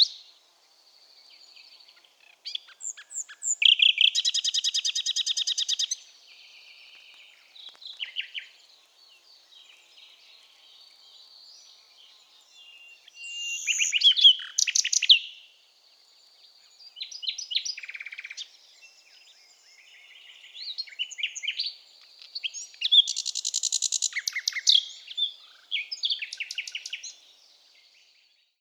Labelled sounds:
Common Nightingale (Luscinia megarhynchos)
- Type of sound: song